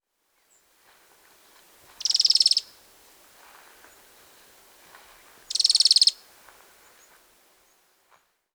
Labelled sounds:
Thorn-tailed Rayadito (Aphrastura spinicauda)
- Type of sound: call
- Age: adult
- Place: Lonquimay (near Icalma), Malleco, Araucanía, Chile
- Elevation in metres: 1200
- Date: 2024-03-03 09:00